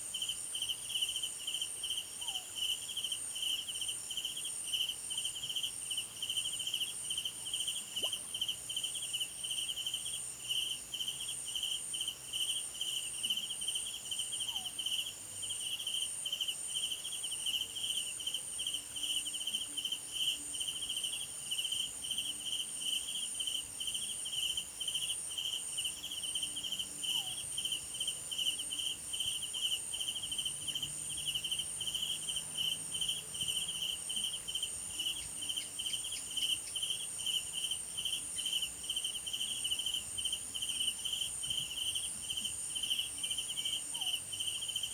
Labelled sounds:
Collared Scops Owl (Otus lettia)
- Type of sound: song